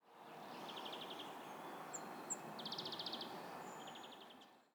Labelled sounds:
Common Firecrest (Regulus ignicapilla)
- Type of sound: flight call
- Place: Rheindelta - Rheinholz, Gaißau, Vorarlberg, Austria
- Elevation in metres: 420
- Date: 2022-02-18 11:00
- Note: undergrowth of woodland, flying over (perhaps 2m distance to Mic), taking off from a shrub where it was foraging before